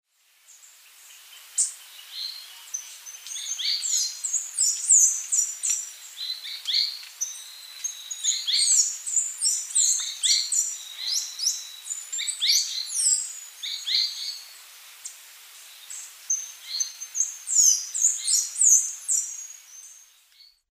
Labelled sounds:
Black-chinned Mountain Tanager (Anisognathus notabilis)
- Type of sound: call, song
- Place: Pichincha: Tandayapa ridge 3 km SSW Tandayapa, Ecuador
- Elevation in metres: 1900